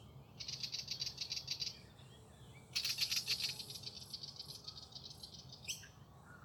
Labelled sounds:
Willie Wagtail (Rhipidura leucophrys)
- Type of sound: call
- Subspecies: leucophrys
- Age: adult
- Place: Aspley, Brisbane City, Queensland, Australia
- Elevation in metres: 30
- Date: 2019-12-07 05:48
- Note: ratchetting call